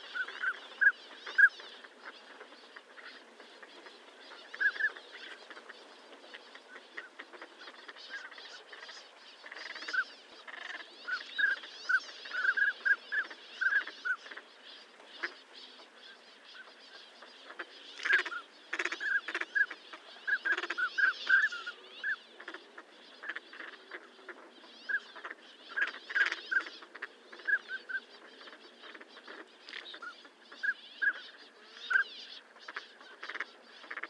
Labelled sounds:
Northern Pintail (Anas acuta)
- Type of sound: call